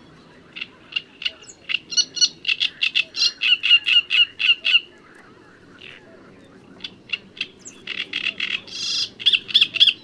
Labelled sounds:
Great Reed Warbler (Acrocephalus arundinaceus)
- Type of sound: song